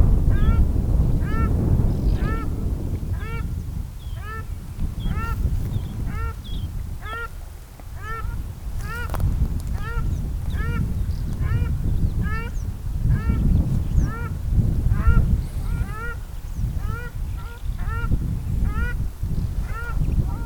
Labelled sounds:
Ruddy Shelduck (Tadorna ferruginea)
- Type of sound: flight call